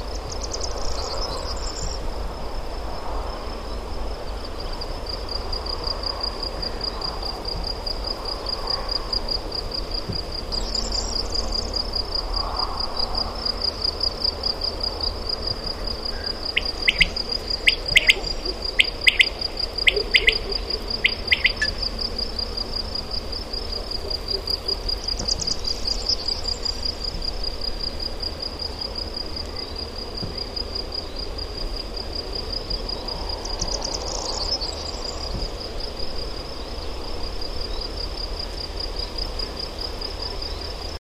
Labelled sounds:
Common Quail (Coturnix coturnix)
- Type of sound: song